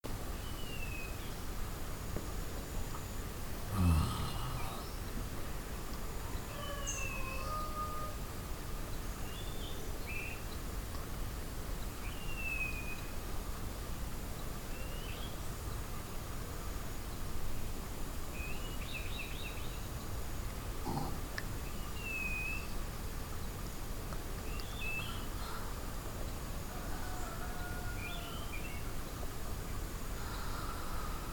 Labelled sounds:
Bassian Thrush (Zoothera lunulata)
- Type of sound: song
- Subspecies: cuneata
- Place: Topaz, Tablelands Regional, Queensland, Australia
- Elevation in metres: 750
- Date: 2021-04-15 06:30
- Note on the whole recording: The thrush began singing outside our bedroom at 0620, and I was able to get this recording before it went quiet, they only seem to sing very early morning or late afternoon, and often only for short periods, this one today was in total about 4 minutes with two bursts only